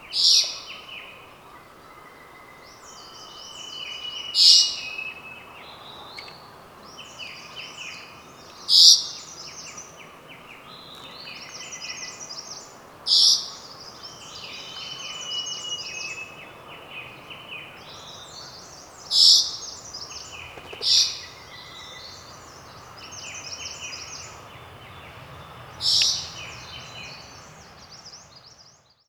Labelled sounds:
Blue Whistling Thrush (Myophonus caeruleus)
- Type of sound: call